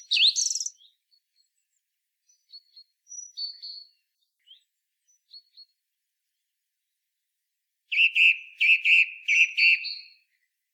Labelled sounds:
Song Thrush (Turdus philomelos)
- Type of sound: song